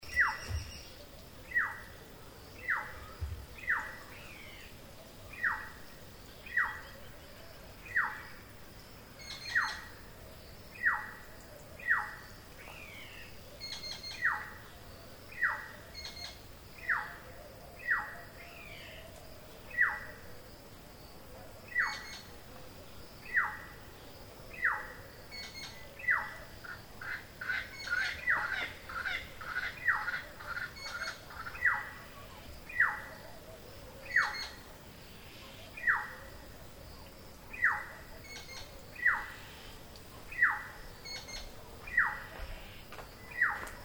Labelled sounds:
Black-headed Oriole (Oriolus larvatus)
- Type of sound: alarm call, song
- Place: Kruger Park, Ehlanzeni, Mpumalanga, South Africa
- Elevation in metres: 360
- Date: 2017-03-05 06:00
- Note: A second Oriole gives a short, harsh croaking alarm call during the recording